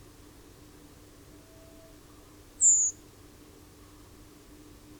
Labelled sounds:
Redwing (Turdus iliacus)
- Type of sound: flight call, nocturnal flight call
- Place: Tjele, Viborg Municipality, Central Denmark Region, Denmark
- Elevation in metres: 10
- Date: 2022-10-04 01:00